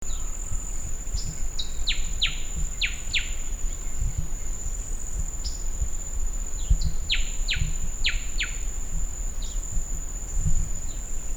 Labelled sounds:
Buff-breasted Wren (Cantorchilus leucotis)
- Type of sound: call
- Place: Ramal Seringal Cachoeira, Xapuri, Acre, Brazil
- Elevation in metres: 260
- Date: 2013-06-23 08:00